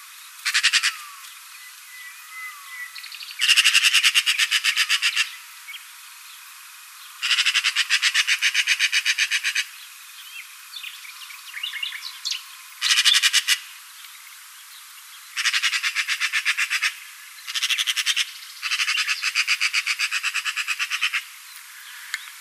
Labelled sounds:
Eurasian Magpie (Pica pica)
- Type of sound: call